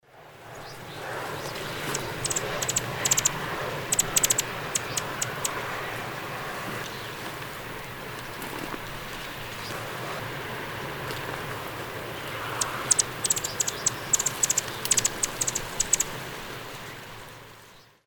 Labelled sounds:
Short-tailed Woodstar (Myrmia micrura)
- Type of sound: flight call
- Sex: female
- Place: Guayas: Pacoa Beach, Ecuador
- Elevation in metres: 5